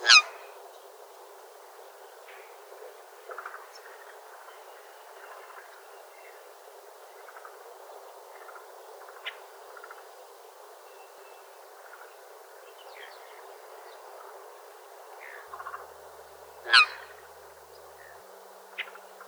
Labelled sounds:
Black Swan (Cygnus atratus)
- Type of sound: call